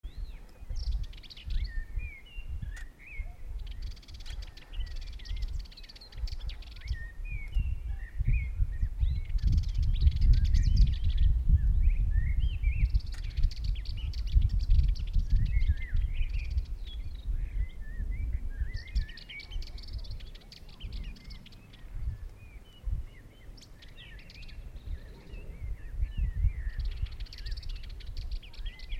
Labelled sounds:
Rüppell's Warbler (Curruca ruppeli)
- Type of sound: song
- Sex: male
- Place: Çamlıyayla, Çamlıyayla, Mersin, Turkey
- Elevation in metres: 1100
- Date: 2018-04-29 15:30
- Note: The bird was in nesting area covered with rocks and bushes